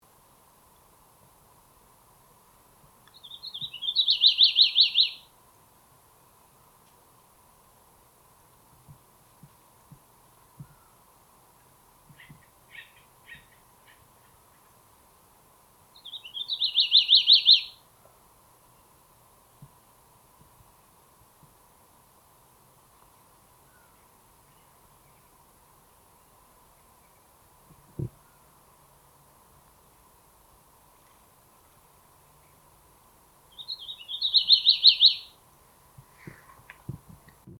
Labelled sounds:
Painted Whitestart (Myioborus pictus)
- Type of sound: song
- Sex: male
- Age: adult
- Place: Madera Canyon, trailhead area, Santa Cruz County, Arizona, United States
- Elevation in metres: 1700
- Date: 2021-05-19 08:30
- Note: About 10m away in live oak/sycamore riparian corridor